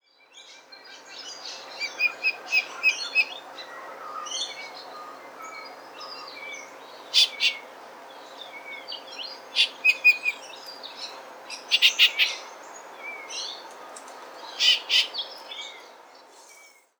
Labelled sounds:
Crested Shriketit (Falcunculus frontatus)
- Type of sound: call
- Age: adult
- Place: Blakiston, South Australia, Australia
- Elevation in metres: 380
- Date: 2020-12-02 07:32
- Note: Mobile phone recording. High Pass Filter 500Hz 12dB, Normalise -3.0dB, Noise Reduction 250Hz 12dB